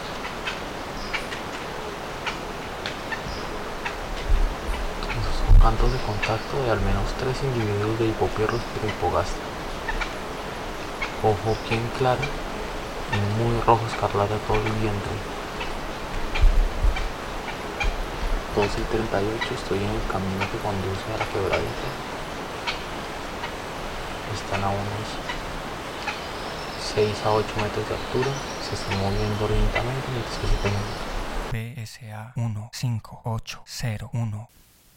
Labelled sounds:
Red-bellied Grackle (Hypopyrrhus pyrohypogaster)
- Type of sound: call